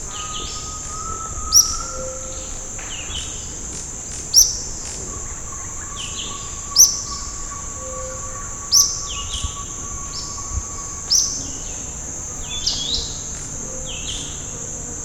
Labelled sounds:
Yellow-olive Flatbill (Tolmomyias sulphurescens)
- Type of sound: song
- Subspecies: insignis
- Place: Iranduba, Amazonas, Brazil
- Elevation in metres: 20
- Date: 2016-07-24 07:30